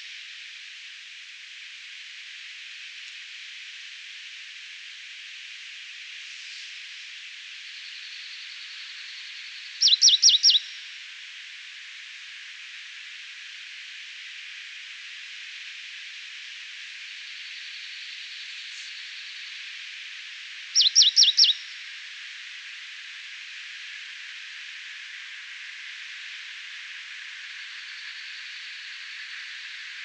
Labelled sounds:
Dusky Warbler (Phylloscopus fuscatus)
- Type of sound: song